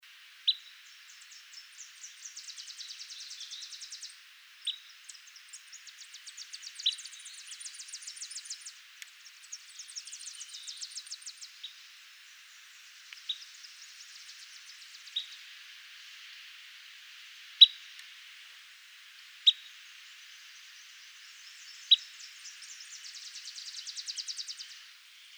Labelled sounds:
Tennessee Warbler (Leiothlypis peregrina)
- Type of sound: flight song, song
- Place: Luyben Mainline Access Road, Liard Highway, British Columbia, Canada
- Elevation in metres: 600
- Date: 2014-06-16 13:16
- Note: [I haven't researched whether there are Tennessee flight songs, or songs in flight (this one looks a little different, but . . .), but it was novel for me]; I was recording an Alder Flycatcher, and "my best interpretation of what happened" is that the Tennessee Warbler song, noted on original as about 2 minutes and 50 seconds, which would be 0:04.5 on this excerpt,was a flight song by a bird that was otherwise throughout the background singing regularly, like the last song on this recording, and I think the first on this recording